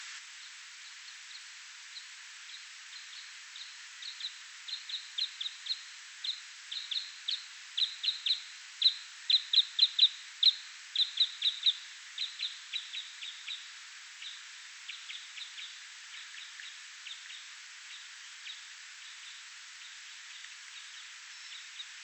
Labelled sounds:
Red Crossbill (Loxia curvirostra)
- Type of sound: flight call
- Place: Augsburg, Haunstetten-Ost, Siebentischwald, Germany
- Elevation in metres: 500
- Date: 2015-12-29 12:00